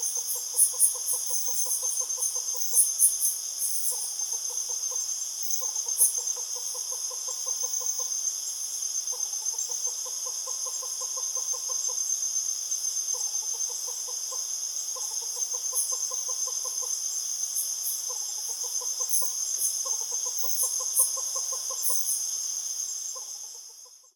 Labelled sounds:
Andaman Scops Owl (Otus balli)
- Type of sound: song